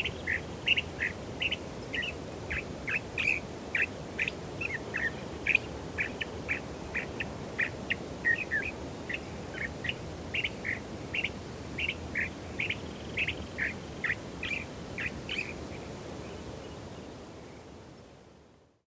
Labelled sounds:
California Thrasher (Toxostoma redivivum)
- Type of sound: song